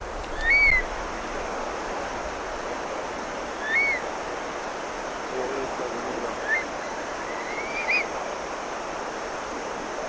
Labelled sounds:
Crested Serpent Eagle (Spilornis cheela)
- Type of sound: call, flight call
- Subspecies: bido
- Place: Gunung Halimun NP, West Java, Indonesia
- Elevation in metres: 1300
- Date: 2014-09-28 16:00